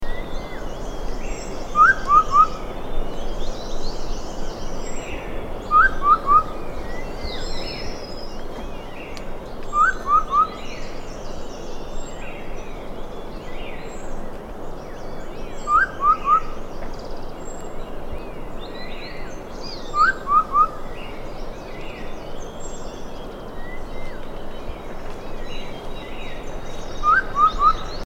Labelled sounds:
Streak-breasted Scimitar Babbler (Pomatorhinus ruficollis)
- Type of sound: song
- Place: Mandala Pass, Arunachal Pradesh, India
- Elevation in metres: 2600
- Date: 2012-04-20 07:40
- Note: Song in response to playback. In bamboo-dominated understorey